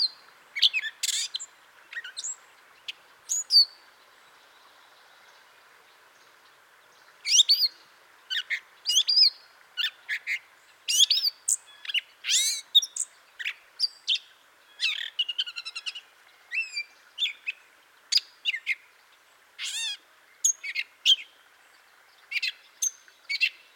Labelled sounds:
Grey Catbird (Dumetella carolinensis)
- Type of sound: song